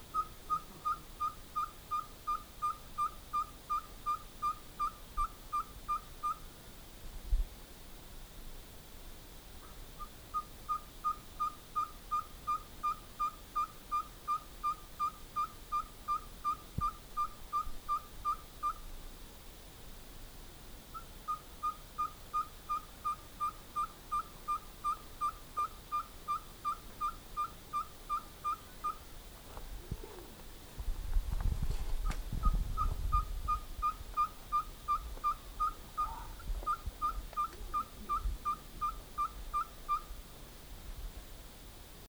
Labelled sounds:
Ferruginous Pygmy Owl (Glaucidium brasilianum)
- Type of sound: song